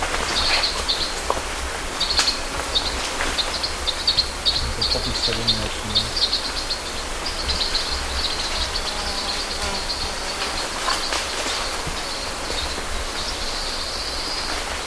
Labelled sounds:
Indonesian Serin (Chrysocorythus estherae)
- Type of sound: call, song
- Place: Lore Lindu National Park, Sulawesi, Indonesia
- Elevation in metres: 1900
- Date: 2014-09-09 10:30